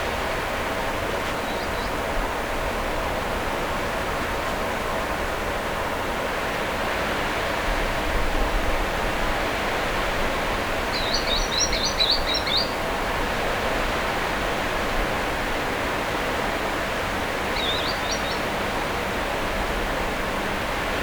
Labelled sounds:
Green Sandpiper (Tringa ochropus)
- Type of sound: nocturnal flight call
- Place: Minnertsga, Waadhoeke, Friesland, Netherlands
- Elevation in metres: 0
- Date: 2021-09-29 04:30